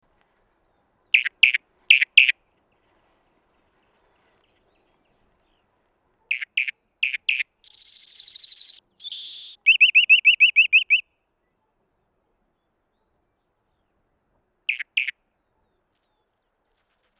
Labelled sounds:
Patagonian Mockingbird (Mimus patagonicus)
- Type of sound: song
- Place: Sierra Baguales, XII Region, Chile
- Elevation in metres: 850
- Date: 2012-11-15 07:45
- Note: natural vocalizations; song from one of four birds (a different one than in XC115881 and XC115882) singing in the area. Perched on top of a medium-sized bush in a moderately open area